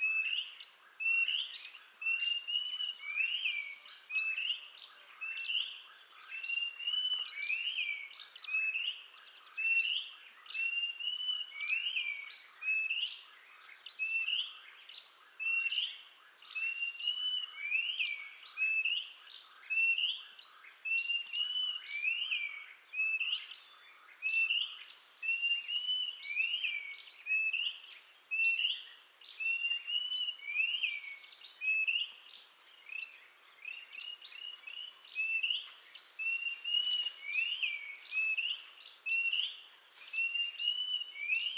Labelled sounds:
Greater Pewee (Contopus pertinax)
- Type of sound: dawn song